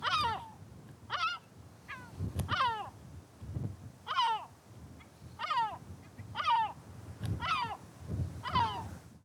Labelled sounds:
Yellow-legged Gull (Larus michahellis)
- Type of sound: flight call
- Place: Sapal da Aldeia Nova, Vila Real de Santo António, Faro, Portugal
- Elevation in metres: 0
- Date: 2022-06-26 08:34